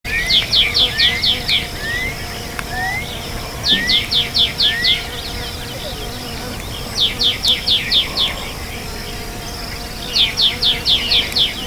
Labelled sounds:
Mangrove Vireo (Vireo pallens)
- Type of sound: song
- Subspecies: semiflavus
- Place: Las Coloradas Rd, Yucatan, Mexico
- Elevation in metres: 10
- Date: 2012-05-03 7:05
- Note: Natural song. This recording has been discussed and Mangrove Vireo is confirmed